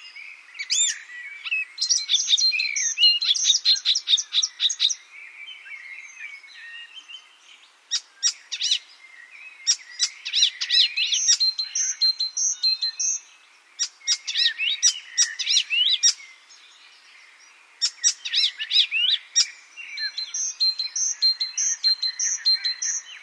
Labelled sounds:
Icterine Warbler (Hippolais icterina)
- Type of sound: song